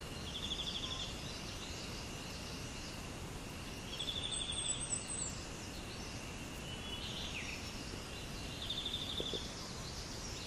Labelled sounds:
Chestnut-crowned Warbler (Phylloscopus castaniceps)
- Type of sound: song
- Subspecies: sinensis
- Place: Sapa Botanical Gardens, Vietnam
- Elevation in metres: 1600
- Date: 2009-04-06 08:00